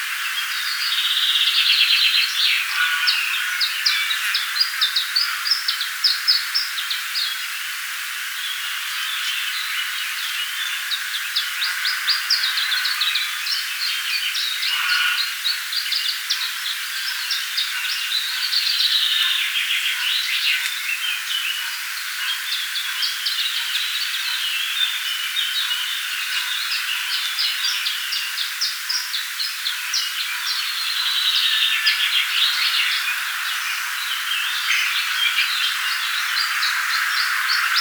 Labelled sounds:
Iberian Chiffchaff (Phylloscopus ibericus)
- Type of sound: song
- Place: Monchique, Monchique, Faro, Portugal
- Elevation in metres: 440
- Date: 2019-06-29 13:00